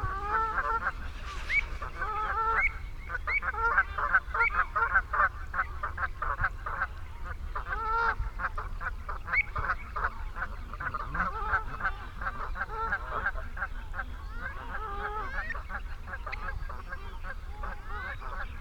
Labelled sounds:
Pied Avocet (Recurvirostra avosetta)
- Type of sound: call